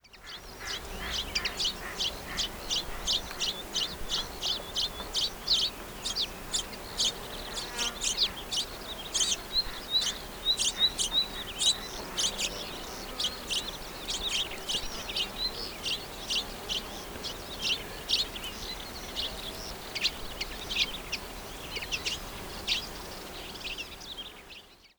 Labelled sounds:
Common Linnet (Linaria cannabina)
- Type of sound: call
- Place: Hammam Bourguiba, Ain Draham, Jendouba, Tunisia
- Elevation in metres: 200
- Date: 2015-05-14 10:00